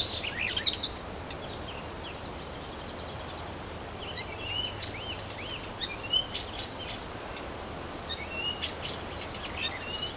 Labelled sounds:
Blyth's Reed Warbler (Acrocephalus dumetorum)
- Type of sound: song